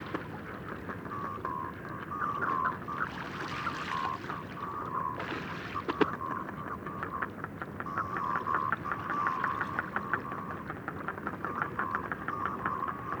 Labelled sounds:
Common Merganser (Mergus merganser)
- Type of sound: call
- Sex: female, male
- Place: Redhouse, North Yorkshire, England, United Kingdom
- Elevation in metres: 10
- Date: 2020-12-25 07:00
- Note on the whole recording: communal 'display' males & females one hour before leaving winter roost of c. 70 birds